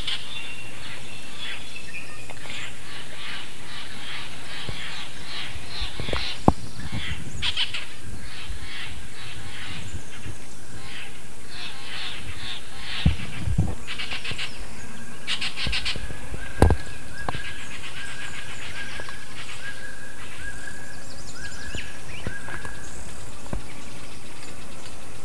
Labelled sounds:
Grey-barred Wren (Campylorhynchus megalopterus)